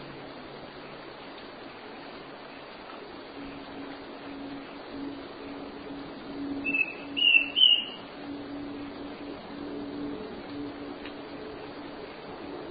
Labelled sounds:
Cundinamarca Antpitta (Grallaria kaestneri)
- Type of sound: song